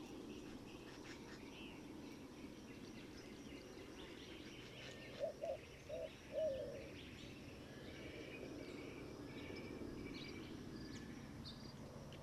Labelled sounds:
Greater Roadrunner (Geococcyx californianus)
- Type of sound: bill rattle